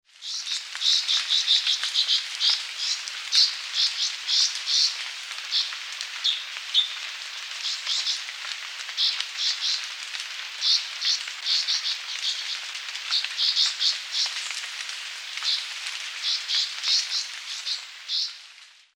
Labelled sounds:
Russet-crowned Warbler (Myiothlypis coronata)
- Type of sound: calls
- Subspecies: orientalis
- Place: Napo: 'Cabañas San Isidro', 1-2 km SW Cosanga, Ecuador
- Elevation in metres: 2050